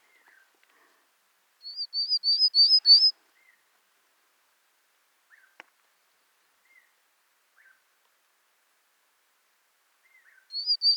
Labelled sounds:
Rosy Pipit (Anthus roseatus)
- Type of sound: song
- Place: Wuyi Shan, Jiangxi, China
- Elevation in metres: 2100
- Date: 2011-04-11 10:30
- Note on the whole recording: An isolated breeding population at the top of Wu Yi Shan. Grassland with scattered shrubs and rocks